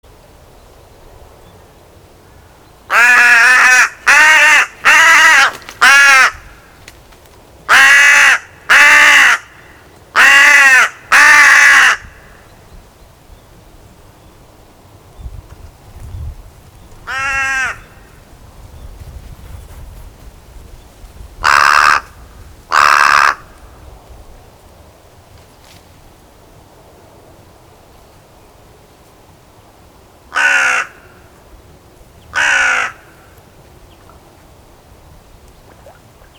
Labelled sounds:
Hooded Crow (Corvus cornix)
- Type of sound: call
- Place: Kharabalinskiy rayon, Astrakhanskaya oblast', Russian Federation
- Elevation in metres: -20
- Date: 2016-10-15 08:00